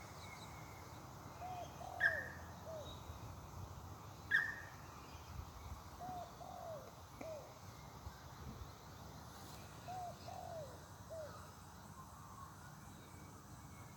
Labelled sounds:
Little Friarbird (Philemon citreogularis)
- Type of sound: call
- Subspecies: citreogularis
- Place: Aspley, Brisbane City, Queensland, Australia
- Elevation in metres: 30
- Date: 2020-02-23 06:04
- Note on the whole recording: Single bird of a pair calling while feeding in dense bottlebrush, so presumedly a contact call; Grey Butcherbird calling at 0:20, Magpie-Lark at 0:39, Brown Honeyeater at 0:22.5 and 0:32